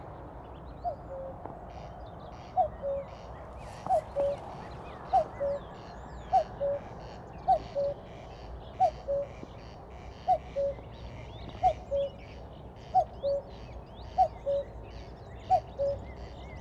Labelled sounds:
Common Cuckoo (Cuculus canorus)
- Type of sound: song
- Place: Rozvadiv, Mykolaivs'kyi district, Lviv Oblast, Ukraine
- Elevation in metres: 240
- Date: 2020-05-25 21:00